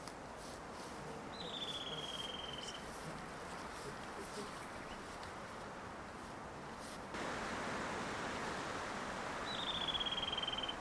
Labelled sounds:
Streak-headed Woodcreeper (Lepidocolaptes souleyetii)
- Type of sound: song
- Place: Pinares de San Rafael del Norte, Jinotega, Nicaragua
- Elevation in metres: 1400
- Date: 2017-03-07 11:00
- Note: Recording spliced